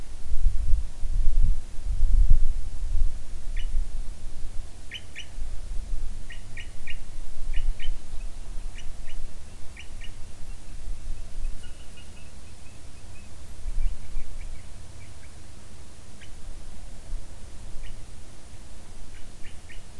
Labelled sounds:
Australian Ringneck (Barnardius zonarius)
- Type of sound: alarm call, call, flight call
- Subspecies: zonarius
- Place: Native Gap Conservation Reserve (near Anmatjere), Central Desert Shire, Northern Territory, Australia
- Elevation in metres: 650
- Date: 2017-05-14 08:14
- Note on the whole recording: Calls from a small flock of birds, mostly calling as individuals from a perched position and also in flight. Small amount of wind interference towards end of recording